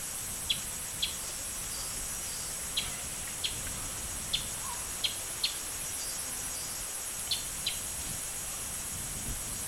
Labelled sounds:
Martens's Warbler (Phylloscopus omeiensis)
- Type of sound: call
- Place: Chong Yen camp Site, Mae Wong NP, Thailand
- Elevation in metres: 1300
- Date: 2014-03-07 10:30
- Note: One on bank of road to Chong Yen